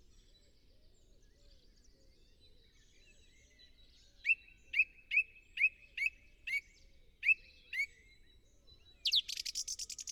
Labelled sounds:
Song Thrush (Turdus philomelos)
- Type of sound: song